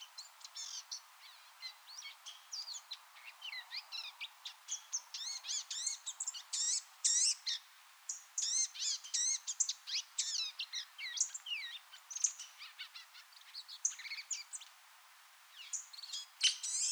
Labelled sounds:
Blue-grey Gnatcatcher (Polioptila caerulea)